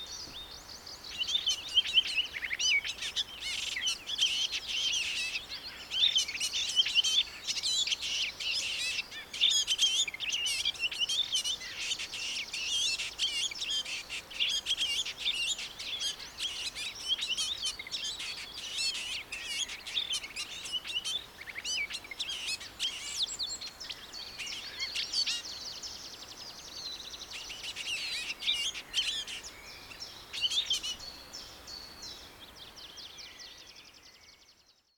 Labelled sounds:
Garden Warbler (Sylvia borin)
- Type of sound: Song